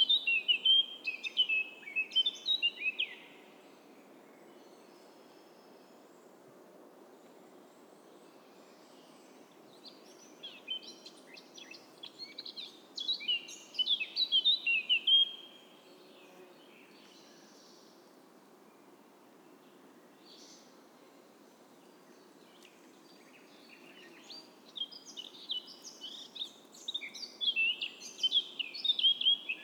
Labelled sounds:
Eurasian Blackcap (Sylvia atricapilla)